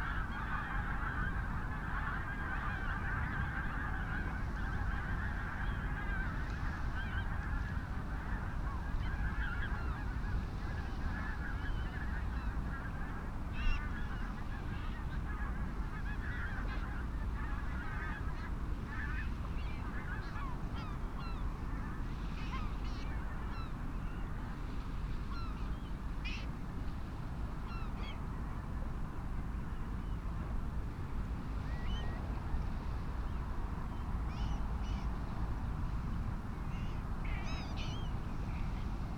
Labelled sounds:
Pink-footed Goose (Anser brachyrhynchus)